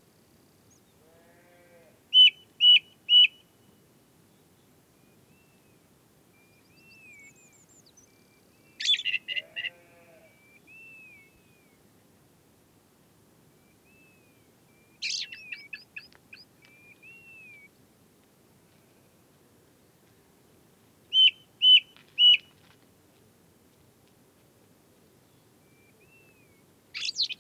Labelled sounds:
Ring Ouzel (Turdus torquatus)
- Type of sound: song